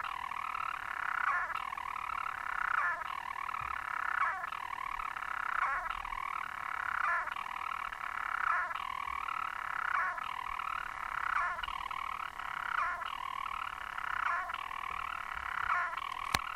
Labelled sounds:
European Storm Petrel (Hydrobates pelagicus)
- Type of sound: song